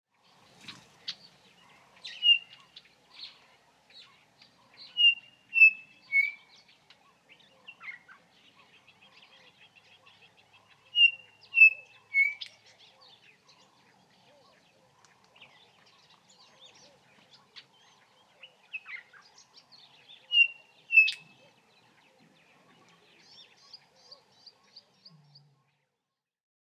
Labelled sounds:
Chinspot Batis (Batis molitor)
- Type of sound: call, song
- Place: Northern Tuli Game Reserve, Botswana
- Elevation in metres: 550
- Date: 2023-09-10 07:30